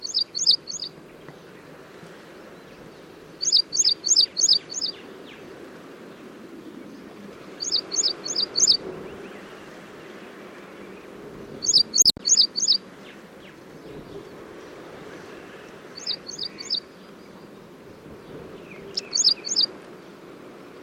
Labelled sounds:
Ashy Prinia (Prinia socialis)
- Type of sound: song
- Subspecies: socialis
- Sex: male
- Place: Kalewadi, Pune, Maharashtra, India
- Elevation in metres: 850
- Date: 2018-08-02 11:12